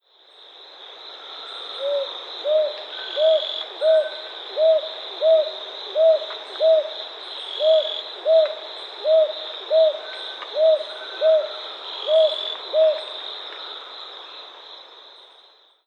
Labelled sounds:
Northern Boobook (Ninox japonica)
- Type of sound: song
- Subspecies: totogo
- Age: adult
- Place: Zhuqi Township, Chiayi County, Taiwan Province, Taiwan
- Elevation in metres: 1200
- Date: 2017-09-26 20:30